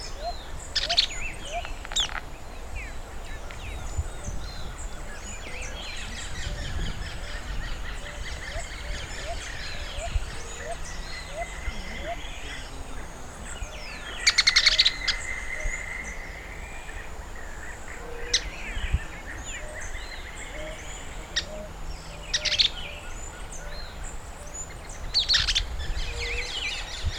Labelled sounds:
Mouse-colored Tyrannulet (Phaeomyias murina)
- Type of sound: song
- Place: left bank of Rio Uraricuera, just east of BR-174, Roraima, Brazil
- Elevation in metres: 80
- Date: 2017-01-26 07:30